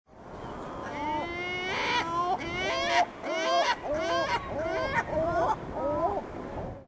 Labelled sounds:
Yellow-legged Gull (Larus michahellis)
- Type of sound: call
- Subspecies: atlantis
- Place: Montaña Clara, Lanzarote, Las Palmas, Canary Islands, Spain
- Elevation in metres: 200
- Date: 2020-01-24 07:00